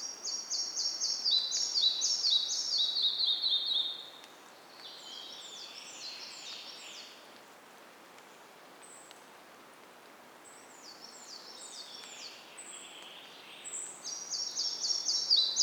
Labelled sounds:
Red-breasted Flycatcher (Ficedula parva)
- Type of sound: song